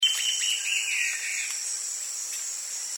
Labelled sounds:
Ocellated Woodcreeper (Xiphorhynchus ocellatus)
- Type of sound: call
- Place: PN Jau 2, State of Amazonas, Brazil
- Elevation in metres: 20
- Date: 2015-09-15 08:30
- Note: A natural call from unseen bird in understory of terra firme forest. The sound of interest is the single, descending 'heew' overlapping the final note or two of the Hypocnemis song just before the 0:01 mark. This is probably the homologous vocalization to the descending whistled note given by X. o./chunchotambo napensis farther west